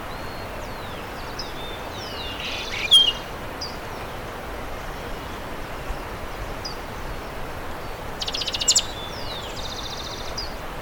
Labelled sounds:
Black-and-white Seedeater (Sporophila luctuosa)
- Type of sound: song